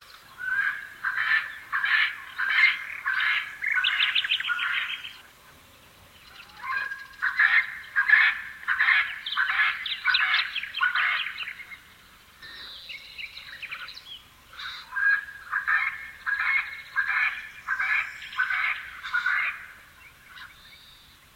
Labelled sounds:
Double-spurred Spurfowl (Pternistis bicalcaratus)
- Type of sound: song
- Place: Sidi Yahya, Morocco
- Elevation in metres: 400
- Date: 2012-04-25 06:00